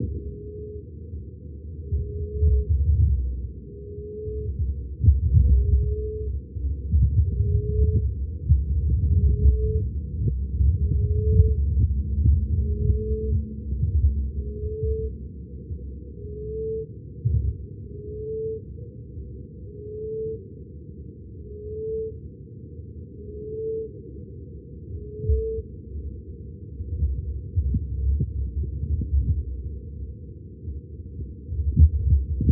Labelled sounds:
Common Emerald Dove (Chalcophaps indica)
- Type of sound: song
- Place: Chishang Township, Taitung County, Taiwan
- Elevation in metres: 320
- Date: 2023-06-23 16:49